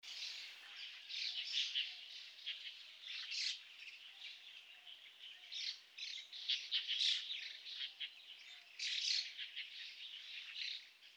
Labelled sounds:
White-cheeked Starling (Spodiopsar cineraceus)
- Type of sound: call
- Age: adult
- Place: Shanghai Zoo, Shanghai Shi, China
- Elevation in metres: 10
- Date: 2023-02-05 07:02
- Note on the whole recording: large group of starling getting up